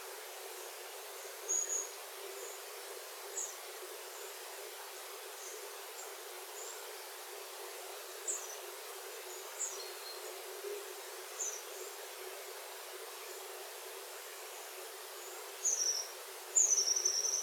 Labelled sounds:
Long-tailed Tit (Aegithalos caudatus)